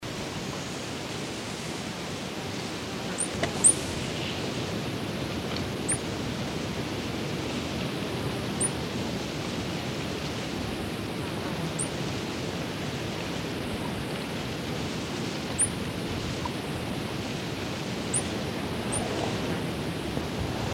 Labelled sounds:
Blue-and-black Tanager (Tangara vassorii)
- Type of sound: call
- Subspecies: vassorii
- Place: Cotopaxi: Costa Azul, Ecuador
- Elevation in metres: 2430
- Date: 1998-09-26